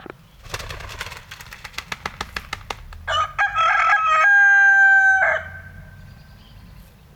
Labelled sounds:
Red Junglefowl (Gallus gallus)
- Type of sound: song
- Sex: male
- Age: adult
- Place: Baix Llobregat (near Sant Boi de Llobregat), Barcelona, Catalunya, Spain
- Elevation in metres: 40
- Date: 2020-02-16 07:30